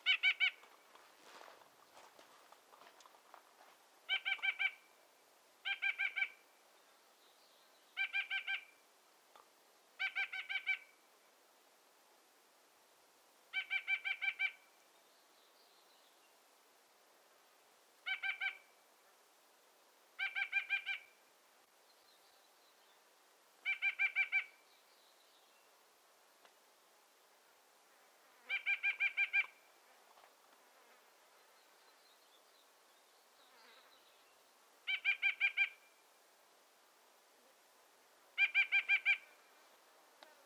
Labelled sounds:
White-breasted Nuthatch (Sitta carolinensis)
- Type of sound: call